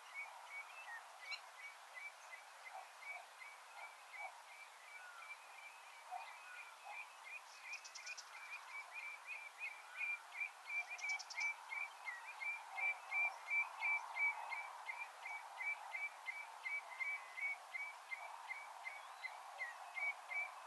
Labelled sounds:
Common Redshank (Tringa totanus)
- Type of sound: song